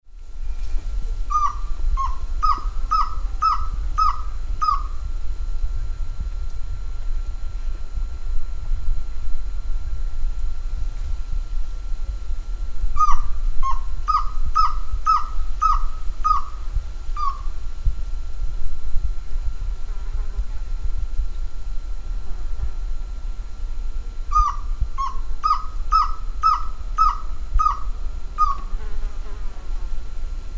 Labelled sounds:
Pale-billed Antpitta (Grallaria carrikeri)
- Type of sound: song
- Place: Chido Valley, Amazonas, Peru
- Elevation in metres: 2650
- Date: 2010-11-24 16:10
- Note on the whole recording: After playback, seen brilliantly - what a bird!!!